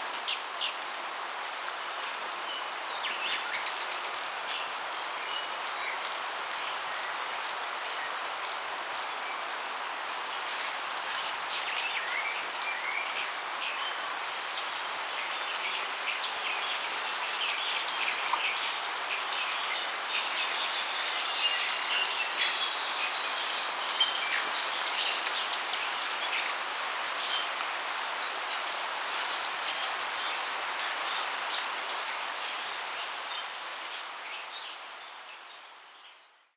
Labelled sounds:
Oaxaca Hummingbird (Eupherusa cyanophrys)
- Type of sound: call